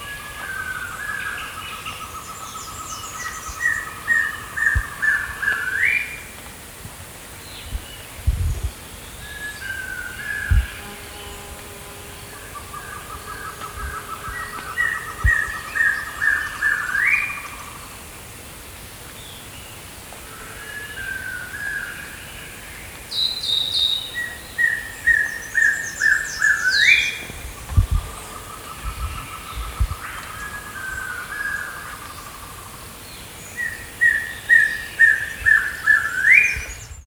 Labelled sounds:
Watkins's Antpitta (Grallaria watkinsi)
- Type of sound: song